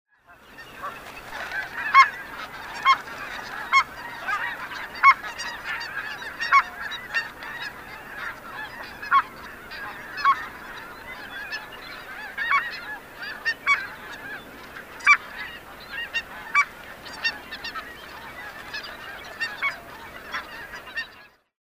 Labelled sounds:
Ross's Goose (Anser rossii)
- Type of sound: call, flight call
- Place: Vendel Road, Salton Sea NWR, Brawley, Imperial County, California, United States
- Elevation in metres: -70
- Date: 2018-01-18 12:44
- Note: at least one in flight over field with many more on field